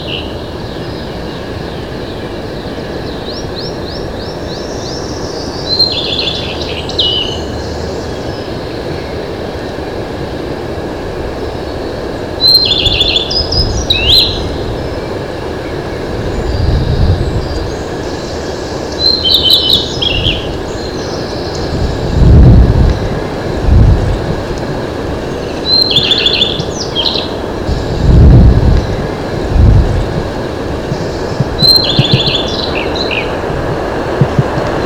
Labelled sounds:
Common Redstart (Phoenicurus phoenicurus)
- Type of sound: song